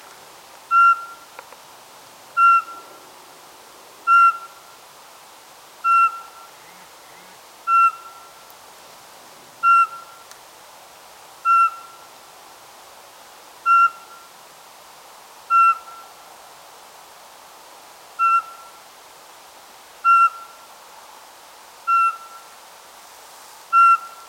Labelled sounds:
Eurasian Pygmy Owl (Glaucidium passerinum)
- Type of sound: song
- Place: Hochtaunuskreis (near Kronberg im Taunus), Darmstadt, Hessen, Germany
- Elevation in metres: 750
- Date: 2019-02-18 18:00